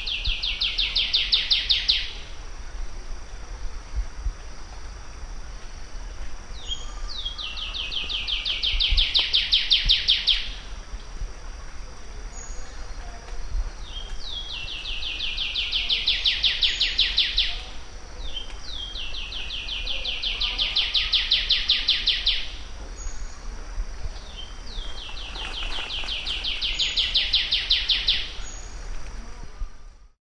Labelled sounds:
Buff-rumped Warbler (Myiothlypis fulvicauda)
- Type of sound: song